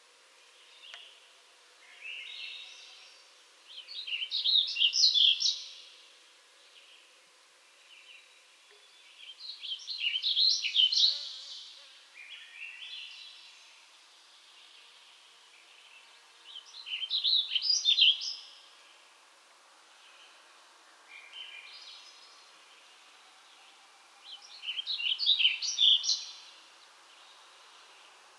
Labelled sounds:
Warbling Vireo (Vireo gilvus)
- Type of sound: song